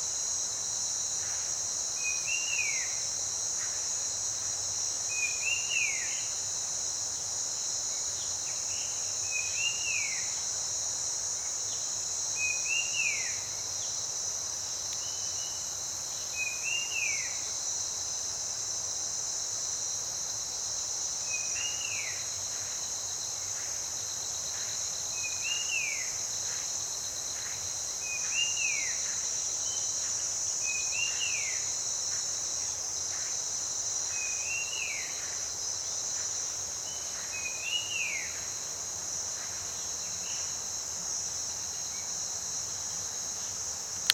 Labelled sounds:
Brown-capped Babbler (Pellorneum fuscocapillus)
- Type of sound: song